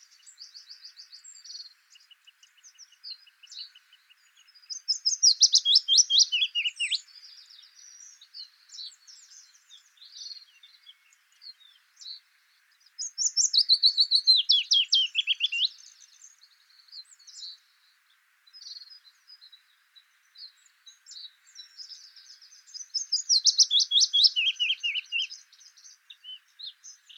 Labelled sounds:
Willow Warbler (Phylloscopus trochilus)
- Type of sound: song